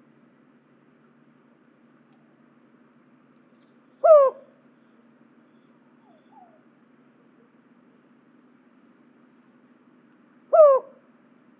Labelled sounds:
Collared Scops Owl (Otus lettia)
- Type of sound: song